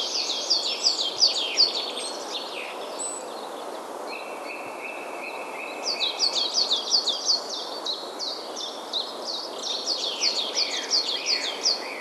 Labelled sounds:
Common Chiffchaff (Phylloscopus collybita)
- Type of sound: song